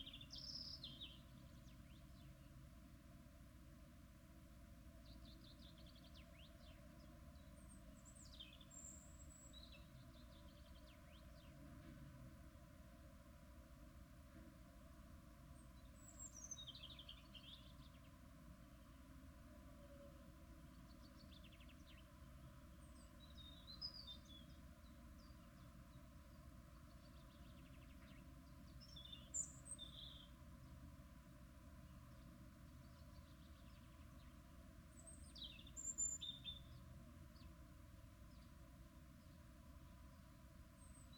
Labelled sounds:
Song Thrush (Turdus philomelos)